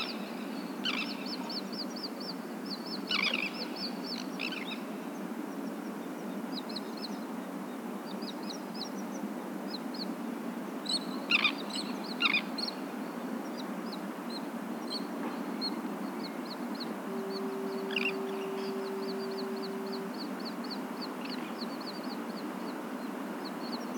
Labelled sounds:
Elegant Tern (Thalasseus elegans)
- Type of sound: call